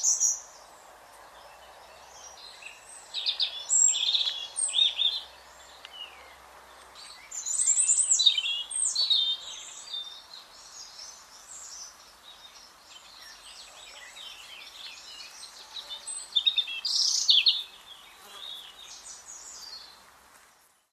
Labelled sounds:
European Robin (Erithacus rubecula)
- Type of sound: song